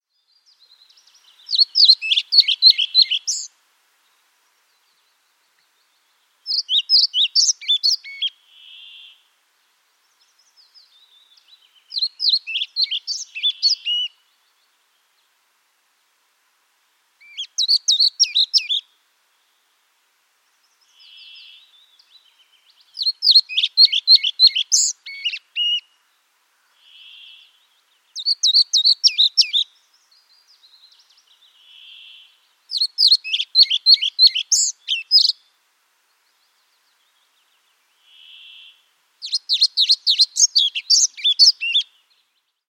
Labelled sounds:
European Pied Flycatcher (Ficedula hypoleuca)
- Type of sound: song
- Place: Melkefoss, Sør-Varanger, Finnmark, Norway
- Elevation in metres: 30
- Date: 2018-06-10 11:30